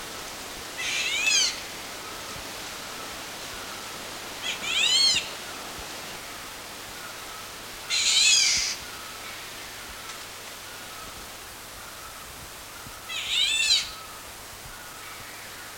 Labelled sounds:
Maroon Oriole (Oriolus traillii)
- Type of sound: call
- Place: Doi Inthanon National Park, KM 37.5, Thailand
- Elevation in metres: 1700
- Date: 1986-01-23 16:00
- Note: One immature/female high up in canopy of tall evergreen forest